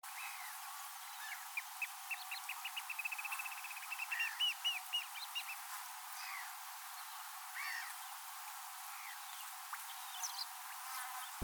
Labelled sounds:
Eurasian Oystercatcher (Haematopus ostralegus)
- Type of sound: quiet family talk at close range
- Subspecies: longipes
- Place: Novocheboksarsk, gorod Novocheboksarsk, Chuvash Republic, Russian Federation
- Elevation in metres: 60
- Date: 2014-07-13 09:30